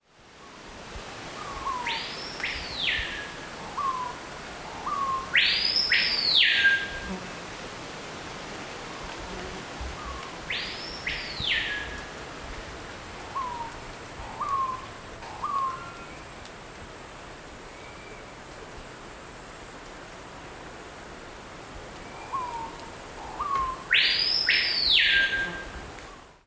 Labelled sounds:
Screaming Piha (Lipaugus vociferans)
- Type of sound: song
- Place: Rio Grande forest reserve, Bolívar, Venezuela
- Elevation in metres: 160
- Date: 2010-03-02 00:00